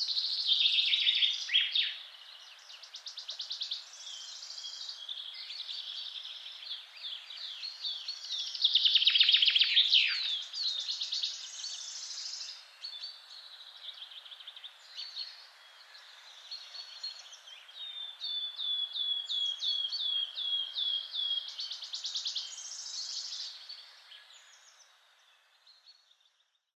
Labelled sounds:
Common Chaffinch (Fringilla coelebs)
- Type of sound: song